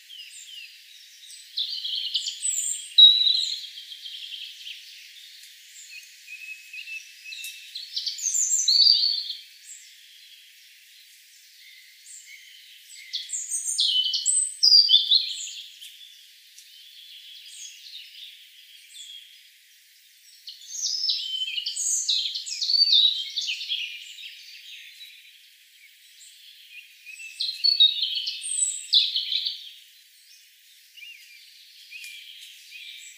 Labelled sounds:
European Robin (Erithacus rubecula)
- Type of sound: song